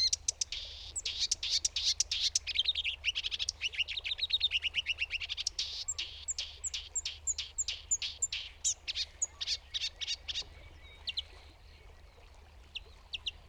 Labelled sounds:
Marsh Warbler (Acrocephalus palustris)
- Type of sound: song